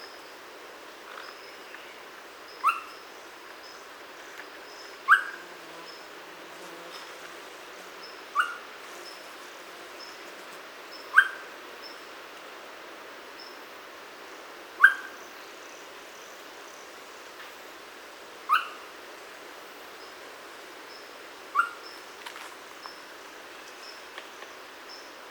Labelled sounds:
Short-tailed Antthrush (Chamaeza campanisona)
- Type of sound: call